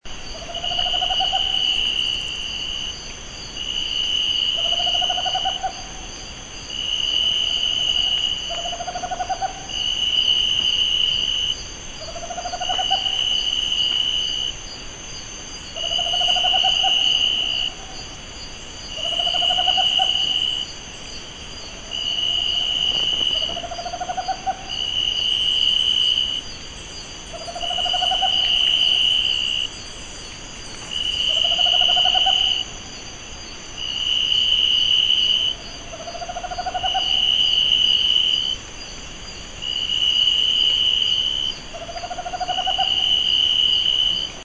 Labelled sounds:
Tropical Screech Owl (Megascops choliba)
- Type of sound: song
- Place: Serra da Capivara National Park, state of Piauí, Brazil
- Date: 2010-04-21 18:59